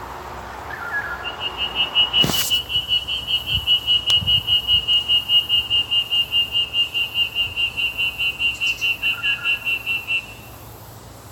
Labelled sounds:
Common Cicadabird (Edolisoma tenuirostre)
- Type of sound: song
- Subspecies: tenuirostre
- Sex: male
- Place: Aspley, Brisbane City, Queensland, Australia
- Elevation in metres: 30
- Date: 2020-11-09 07:57